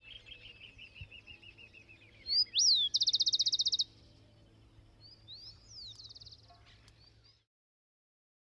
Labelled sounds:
Rufous-collared Sparrow (Zonotrichia capensis)
- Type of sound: song
- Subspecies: capensis
- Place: Altamirano, Brandsen Partido, Buenos Aires Province, Argentina
- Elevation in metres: 10
- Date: 2023-11-26 06:31